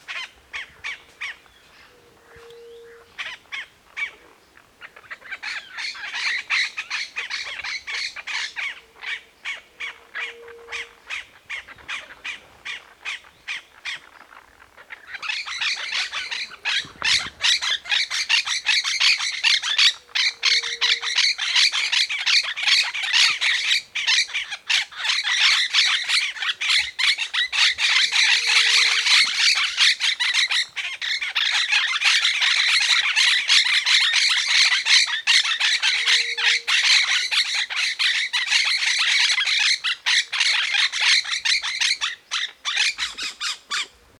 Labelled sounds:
Monk Parakeet (Myiopsitta monachus)
- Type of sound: song